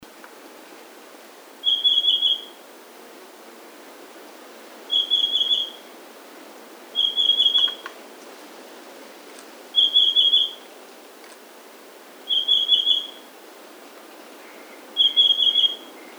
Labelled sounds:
White-spectacled Warbler (Phylloscopus intermedius)
- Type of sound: call
- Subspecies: zosterops
- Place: Mt Bidoup peak, Vietnam
- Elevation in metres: 2200
- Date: 2014-03-05 16:51